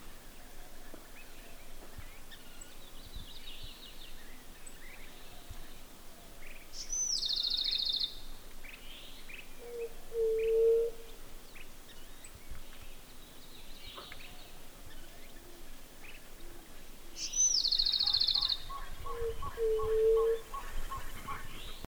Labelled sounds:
White-tipped Dove (Leptotila verreauxi)
- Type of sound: song